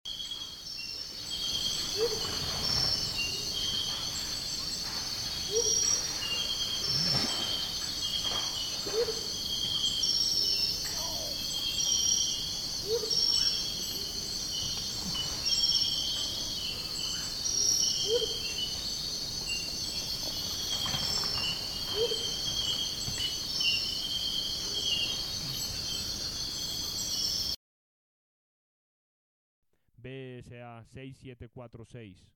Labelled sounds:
Amazonian Motmot (Momotus momota)